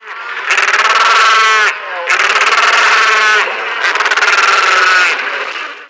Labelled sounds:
Royal Penguin (Eudyptes schlegeli)
- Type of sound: call
- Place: Sandy Bay, Macquarie Island, Australia
- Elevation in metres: 30
- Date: 2017-11-19 12:33
- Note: Recording equipment: Marantz PMD-661 mkIII / Sennheiser ME 67 Recording modified with Audacity 2.2.0: - normalized (-5.0 dB) - high pass filter (400 Hz / rolloff 36 dB) - fade in /fade out